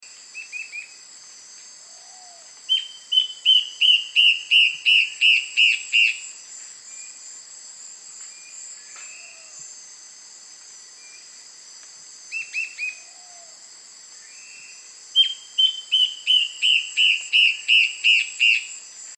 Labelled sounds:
Yellow-browed Antbird (Hypocnemis hypoxantha)
- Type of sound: call, song
- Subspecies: hypoxantha
- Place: Pueblo Nuevo, Mitú, Colombia
- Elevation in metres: 200
- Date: 2014-02-17